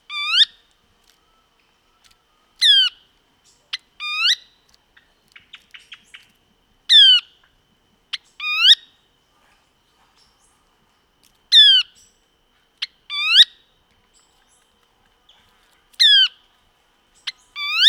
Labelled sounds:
White-lored Spinetail (Synallaxis albilora)
- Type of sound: song